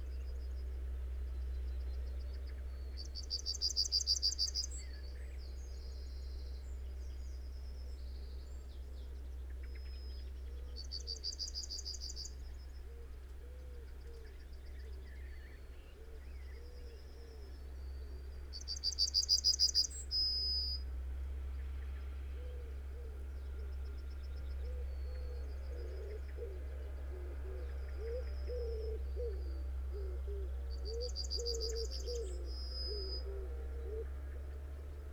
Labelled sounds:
Yellowhammer (Emberiza citrinella)
- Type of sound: song